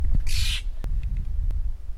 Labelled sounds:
Apostlebird (Struthidea cinerea)
- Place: Coolmunda, Goondiwindi Regional, Queensland, Australia
- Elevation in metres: 320
- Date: 2023-09-29 12:00